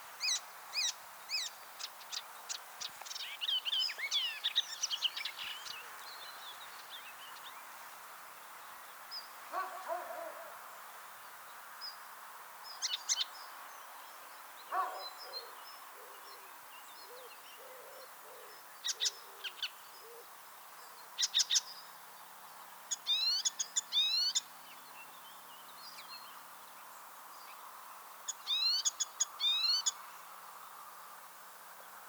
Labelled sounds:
Icterine Warbler (Hippolais icterina)